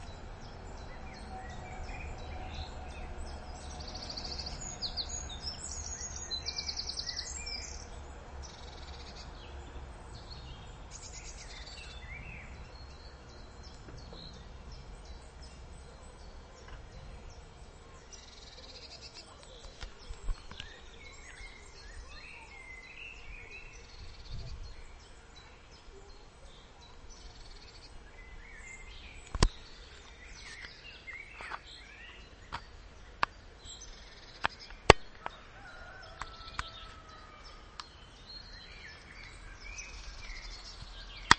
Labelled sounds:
Eurasian Blue Tit (Cyanistes caeruleus)
- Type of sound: call
- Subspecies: caeruleus
- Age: adult
- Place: Płaza Dolna II. (near Płaza), Powiat chrzanowski, Małopolskie, Poland
- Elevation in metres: 340
- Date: 2021-05-23 11:10
- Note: vocalisation near the nest in Juglans regia tree. Habitat: ,,garden" of a house in a mixed forest